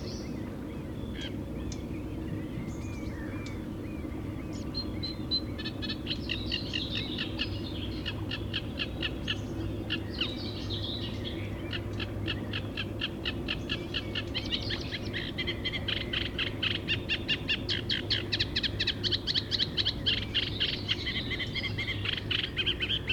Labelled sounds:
Eurasian Reed Warbler (Acrocephalus scirpaceus)
- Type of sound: song